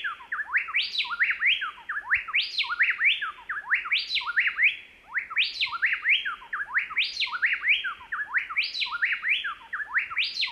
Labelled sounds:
Plain-tailed Wren (Pheugopedius euophrys)